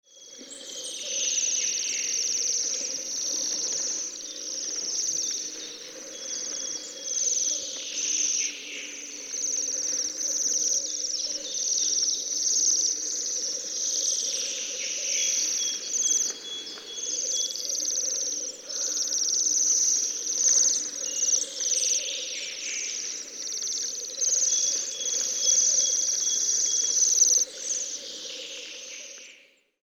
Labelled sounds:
Bohemian Waxwing (Bombycilla garrulus)
- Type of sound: flight call
- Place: Võnnu Parish, Tartumaa, Estonia
- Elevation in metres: 40
- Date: 2014-04-20 07:00